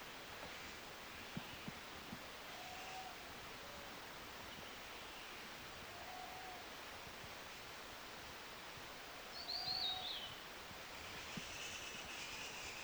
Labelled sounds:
Grey-throated Chat (Granatellus sallaei)